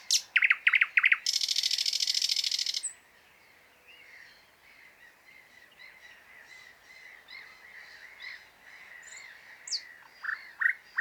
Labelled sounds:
Thrush Nightingale (Luscinia luscinia)
- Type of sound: song